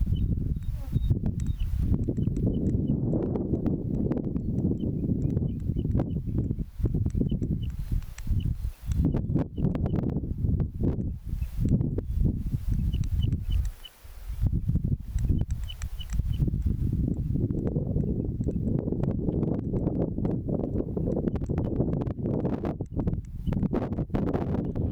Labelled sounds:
Desert Cisticola (Cisticola aridulus)
- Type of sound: call